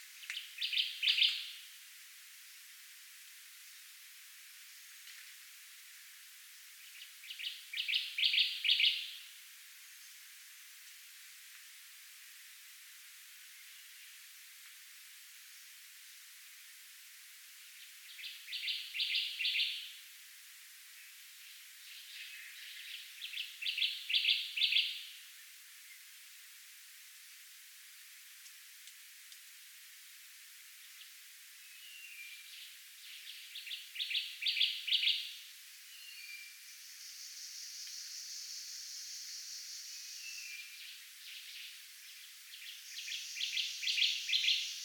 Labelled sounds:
Evergreen Forest Warbler (Bradypterus lopezi)
- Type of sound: song
- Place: Dibililo camp, Mafwemiro forest, Mpwapwa, Dodoma Region, Tanzania
- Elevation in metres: 1972
- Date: 2019-06-11 07:11